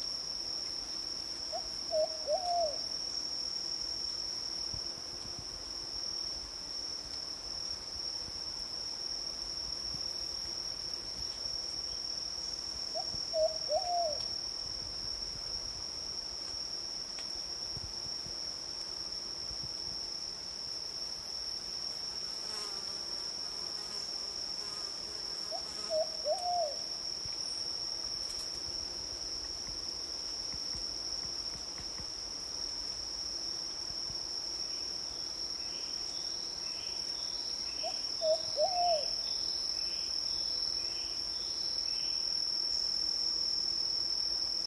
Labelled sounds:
Plumbeous Pigeon (Patagioenas plumbea)
- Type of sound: song